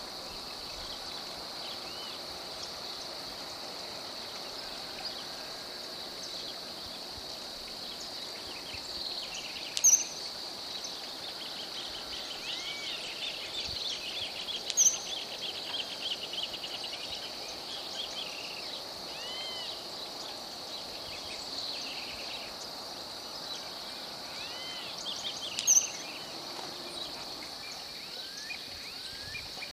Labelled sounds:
White-headed Marsh Tyrant (Arundinicola leucocephala)
- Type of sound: song